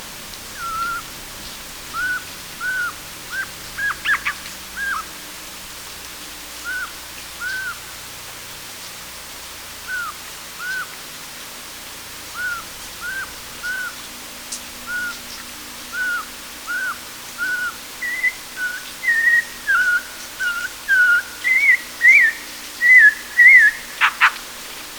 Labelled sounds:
Siberian Jay (Perisoreus infaustus)
- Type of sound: song
- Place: Nipfjället, Dalarna, Sweden
- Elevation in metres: 900
- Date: 2016-03-13 12:00
- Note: SNR 25dB(ISO/ITU)